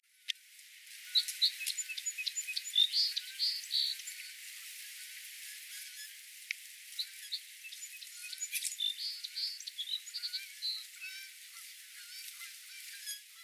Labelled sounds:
Song Sparrow (Melospiza melodia)
- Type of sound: song
- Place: New Jersey (near Highlands), Monmouth County, New Jersey, United States
- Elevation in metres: 0
- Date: 2017-02-24 10:00